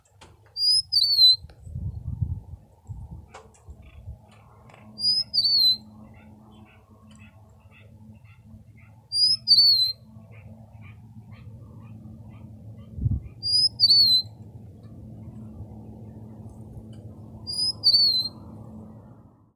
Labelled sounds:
Rufous-naped Lark (Mirafra africana)
- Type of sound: call
- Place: R59 near Vredefort, Northern Free State, Free State, South Africa
- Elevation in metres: 1400
- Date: 2019-03-28 08:48
- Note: Bird sitting on roadside fence post calling with wing snaps. Recorded with Nokia 2 cellphone